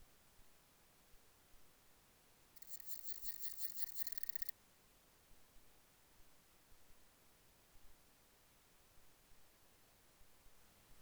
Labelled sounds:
Panaitoliko Greek Bush-cricket (Parnassiana panaetolikon)